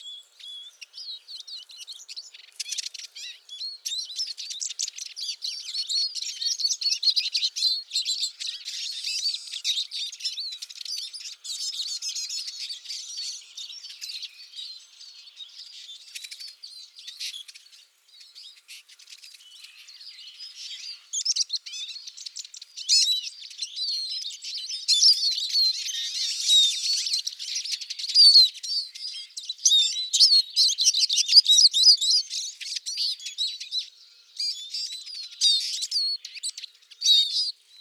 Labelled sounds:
Eurasian Siskin (Spinus spinus)